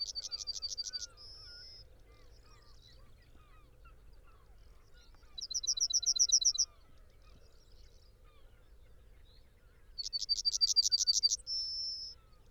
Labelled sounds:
Yellowhammer (Emberiza citrinella)